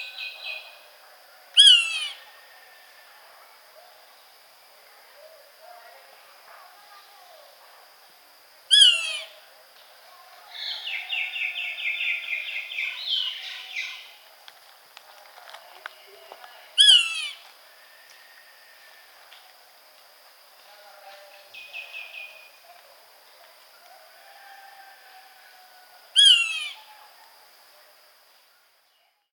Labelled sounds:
Lesser Yellownape (Picus chlorolophus)
- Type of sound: call